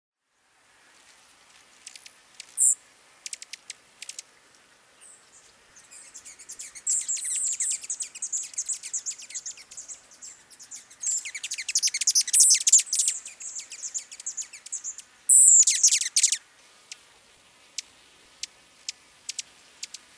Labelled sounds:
Allen's Hummingbird (Selasphorus sasin)
- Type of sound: call, flight call
- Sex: male
- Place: Bird and Butterfly Garden, Tijuana River Valley Regional Park, San Diego Co, California, United States
- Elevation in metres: 10
- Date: 2018-11-11 09:03
- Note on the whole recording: male feeding and interacting, I think it was perched towards the end of the recording